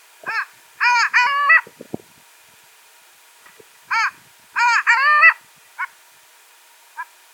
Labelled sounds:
Long-tailed Duck (Clangula hyemalis)
- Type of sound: call
- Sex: male
- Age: adult
- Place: Small pond across from Lake E5, United States
- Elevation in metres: 800
- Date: 2021-06-11 16:00